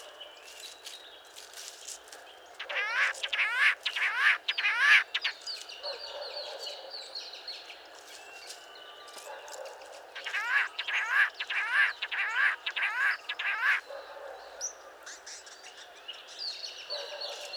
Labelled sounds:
Boucard's Wren (Campylorhynchus jocosus)
- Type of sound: call